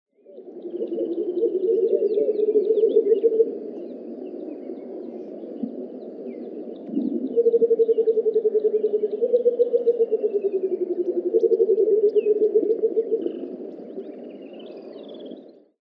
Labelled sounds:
Burchell's Coucal (Centropus burchellii)
- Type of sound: song
- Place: Zaagkuildrift road to Kgomo-Kgomo, Gauteng, South Africa
- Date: 2013-02-02 09:00